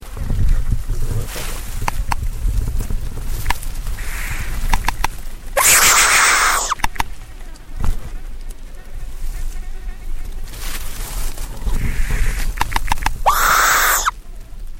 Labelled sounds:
Short-eared Owl (Asio flammeus)
- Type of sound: song
- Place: Cristalina, Goiás., Brazil
- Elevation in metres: 990
- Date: 2010-03-28 05:30
- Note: Nosso cão, Pointer, treinado para encontrar o inhambú-carapé entre capinzais, encontrou uma ninhada de três filhotes do Asio flammeus próximo a um banhado á margem direita do Ribeirão Cristal. Dos três filhotes encontrados o mais velho se colocou em posição de ataque e vocalizou